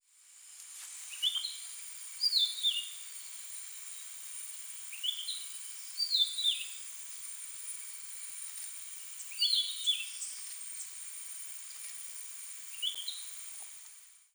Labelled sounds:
Streaked Bulbul (Ixos malaccensis)
- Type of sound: subsong
- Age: adult
- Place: Panti Bird Sanctuary, Johor, Malaysia
- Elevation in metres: 10
- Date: 2023-02-19 14:00